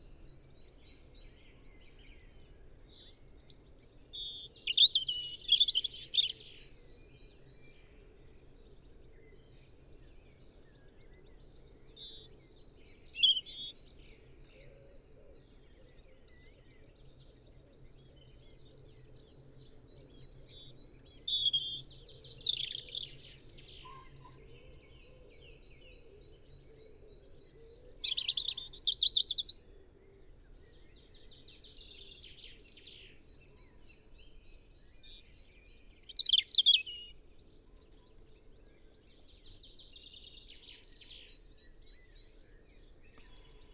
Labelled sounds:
European Robin (Erithacus rubecula)
- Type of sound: song